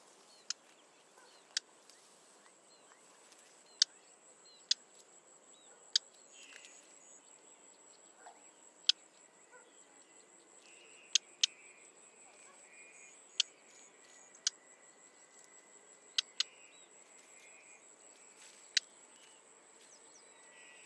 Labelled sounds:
Black-browed Reed Warbler (Acrocephalus bistrigiceps)
- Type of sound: call
- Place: Long Valley, New Territories, Hong Kong, China
- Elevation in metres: 10
- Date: 2021-10-31 08:30
- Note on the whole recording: Ripe rice paddi. Normalised, 12dB HP 600Hz